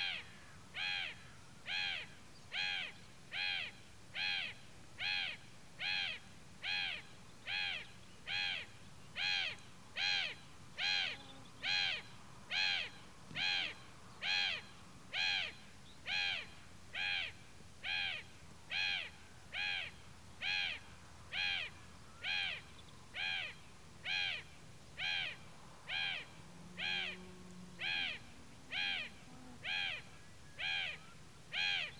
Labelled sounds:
Northern Raven (Corvus corax)
- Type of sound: call